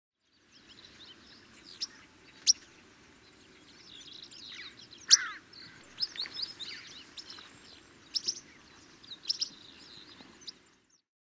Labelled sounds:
Pale Rosefinch (Carpodacus stoliczkae)
- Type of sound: call
- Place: Dry mountains around Xining, Qinghai, China
- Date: 2019-07-05 07:00
- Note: Calls of a male bird, at end in flight